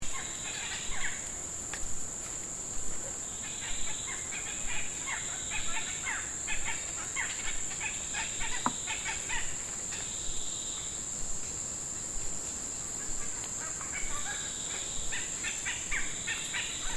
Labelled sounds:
Swamp Palm Bulbul (Thescelocichla leucopleura)
- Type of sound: song
- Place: Lobeke National Park, trail to Gran Savana, third point, Cameroon
- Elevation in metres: 440
- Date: 2019-03-14 11:30